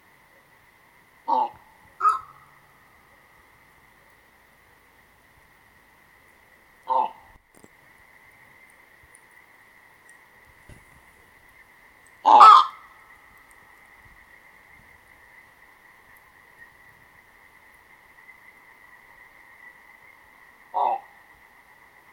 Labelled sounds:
Eurasian Bittern (Botaurus stellaris)
- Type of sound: call, duet, flight call, nocturnal flight call
- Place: Gmina Czaplinek (near Męcidół), Drawsko County, West Pomeranian Voivodeship, Poland
- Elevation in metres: 130
- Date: 2021-04-20 20:00
- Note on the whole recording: To birds flying around, above the lake. Probably a pair (male and female)